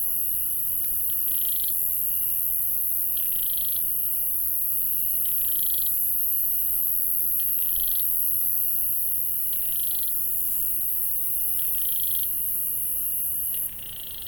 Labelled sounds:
Baillon's Crake (Zapornia pusilla)
- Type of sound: song